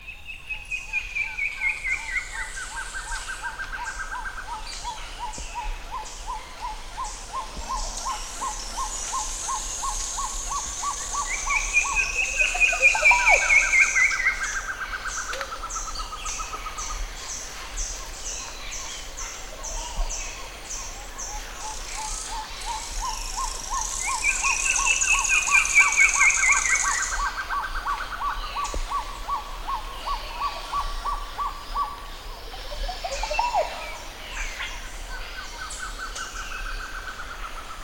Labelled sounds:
Black Oropendola (Psarocolius guatimozinus)
- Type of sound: song
- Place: Darien El Real, Panama
- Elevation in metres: 300
- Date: 1995-04-15
- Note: ID certainty 80%. (Archiv. tape 28 side A track 12 seq. A)